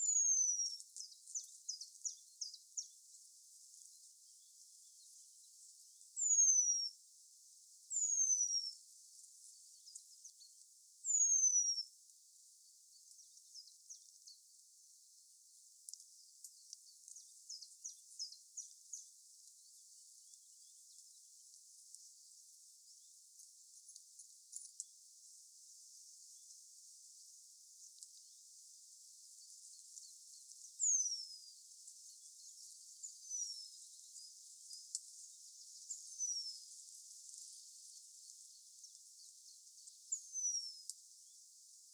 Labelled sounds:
Eurasian Penduline Tit (Remiz pendulinus)